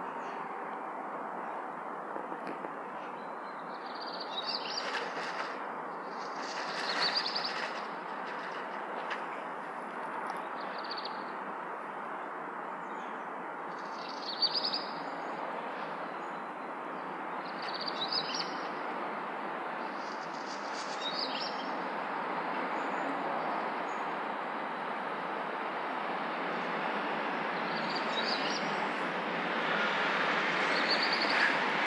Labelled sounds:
Black Redstart (Phoenicurus ochruros)
- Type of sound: song